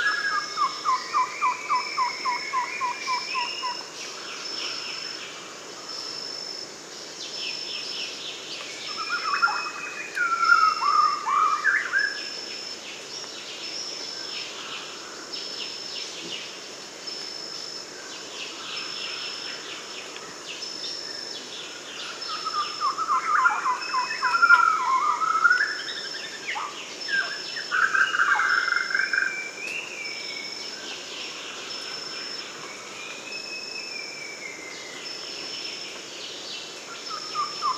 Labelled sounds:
Diard's Trogon (Harpactes diardii)
- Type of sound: song